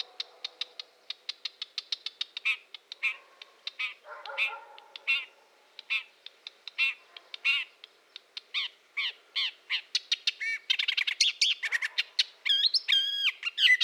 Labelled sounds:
Thick-billed Warbler (Arundinax aedon)
- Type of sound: song